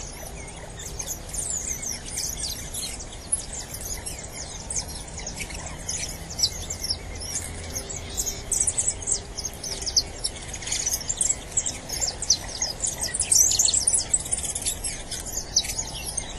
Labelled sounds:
Shiny Cowbird (Molothrus bonariensis)
- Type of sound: song